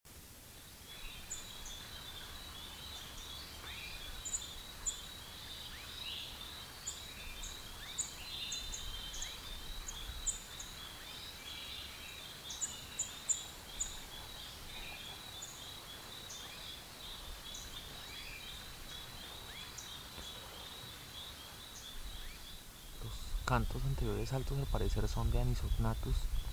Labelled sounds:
Blue-winged Mountain Tanager (Anisognathus somptuosus)
- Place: Vereda El Laurel, Hacienda Termópilas, Colombia
- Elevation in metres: 2250
- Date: 2002-02-27